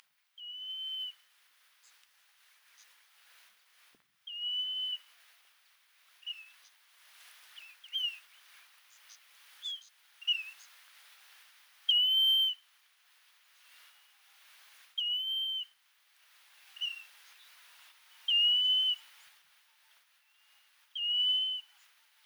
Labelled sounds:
Blue-naped Mousebird (Urocolius macrourus)
- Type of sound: call
- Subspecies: macrourus
- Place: Guereo, Thiès, Senegal
- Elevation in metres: 0
- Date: 2019-02-10 08:00
- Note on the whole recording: Two birds calling from top of a thorny bush, communicating with other birds nearby